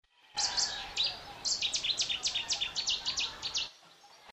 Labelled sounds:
Cetti's Warbler (Cettia cetti)
- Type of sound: song
- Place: parque natural sierra norte, sevilla, andalucía, Spain
- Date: 2015-05-01